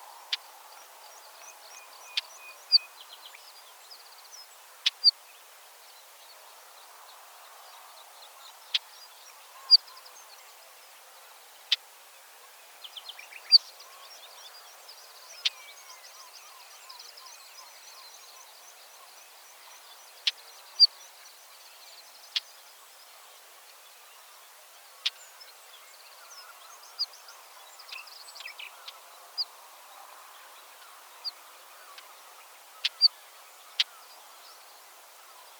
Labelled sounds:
Northern Wheatear (Oenanthe oenanthe)
- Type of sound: alarm call